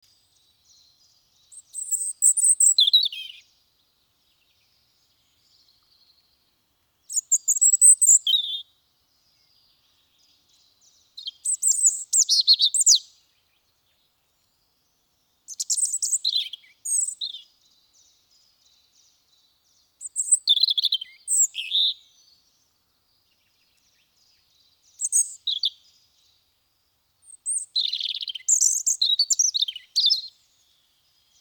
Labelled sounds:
European Robin (Erithacus rubecula)
- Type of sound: song
- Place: Forêt Domaniale d'Ermenonville (near Fontaine-Chaalis), Oise, Picardy, France
- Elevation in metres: 80
- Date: 1993-04-11 11:30